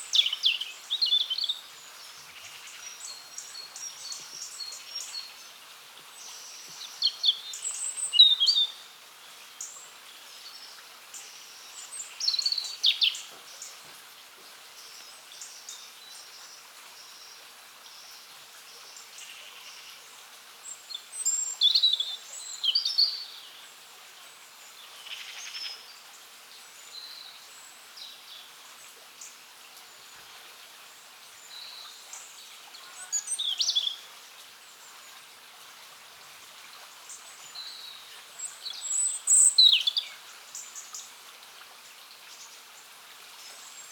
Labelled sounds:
European Robin (Erithacus rubecula)
- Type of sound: song